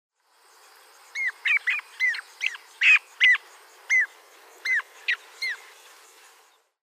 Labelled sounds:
Stilt Sandpiper (Calidris himantopus)
- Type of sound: flight call
- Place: Biolab Road, Canaveral National Seashore, Brevard County, Florida, United States
- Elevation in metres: 0
- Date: 2013-07-25 10:21
- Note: bird in flight along shore